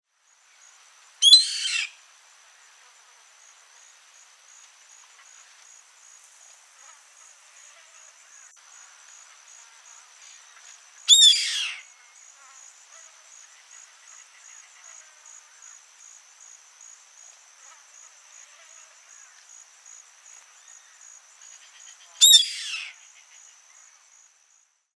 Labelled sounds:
Yellow-headed Caracara (Milvago chimachima)
- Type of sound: song
- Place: Estancia Caparu, Santa Cruz, Bolivia
- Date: 2006-11-04